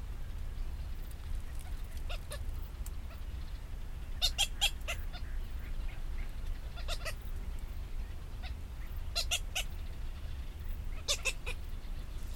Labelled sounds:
Little Bittern (Ixobrychus minutus)
- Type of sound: begging call